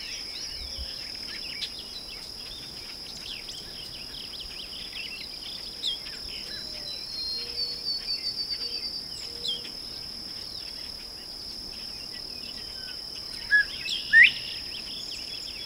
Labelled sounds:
Northern Bobwhite (Colinus virginianus)
- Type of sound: song